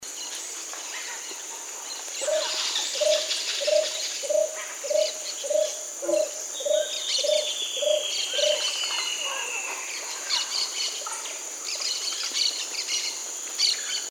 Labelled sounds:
Scarlet-crowned Barbet (Capito aurovirens)
- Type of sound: song
- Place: Isla Islandia, Loreto, Peru
- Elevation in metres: 80
- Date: 2013-07-31 08:30
- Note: Response to playback (only one song) from a male about 12m up in Cecropia/Ficus stand by agricultural plots on old river island